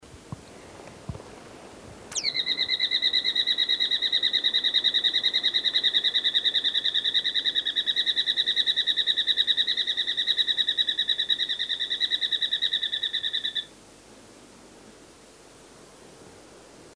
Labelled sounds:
Paramillo Tapaculo (Scytalopus canus)
- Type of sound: song
- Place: Antioquia: Páramo de Frontino camp 1, Colombia
- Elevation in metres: 3500
- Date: 2004-08-10 17:15
- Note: Collected later (ICN 35020). Same individual as XC43875. Tape ref. A 547-551